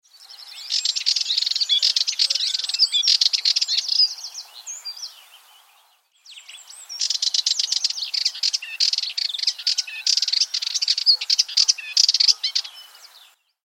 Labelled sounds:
Sardinian Warbler (Curruca melanocephala)
- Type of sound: song
- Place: Solaíño, Imo, Dodro, A Coruña, Galicia, Spain
- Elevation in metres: 0
- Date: 2021-04-17 10:00